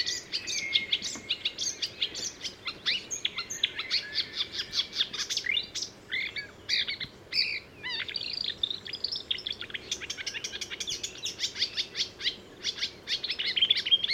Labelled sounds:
Marsh Warbler (Acrocephalus palustris)
- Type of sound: song